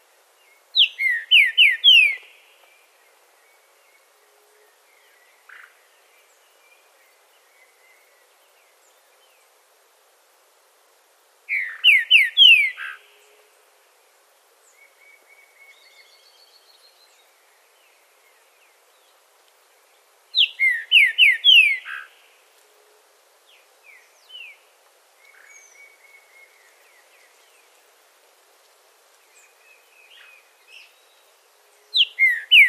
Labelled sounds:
Green-winged Saltator (Saltator similis)
- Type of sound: song
- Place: Caraca Monastery, Minas Gerais, Brazil
- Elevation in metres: 1300
- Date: 2016-09-22 09:45